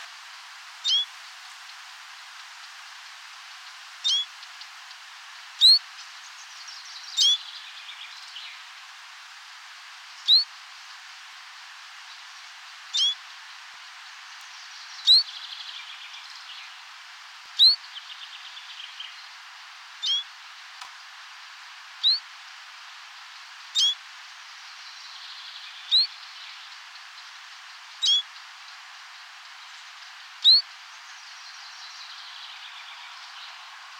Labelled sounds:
Citril Finch (Carduelis citrinella)
- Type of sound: call
- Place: Sarcenas, Isère, Rhône-Alpes, France
- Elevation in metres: 1100
- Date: 2015-05-27 18:30